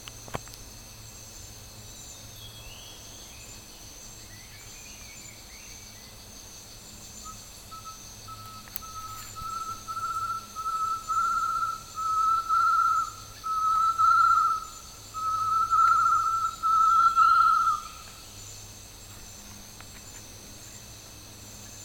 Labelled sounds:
Great Tinamou (Tinamus major)
- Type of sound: song
- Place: La Selva, Costa Rica
- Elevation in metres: 50
- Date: 2018-03-12 07:00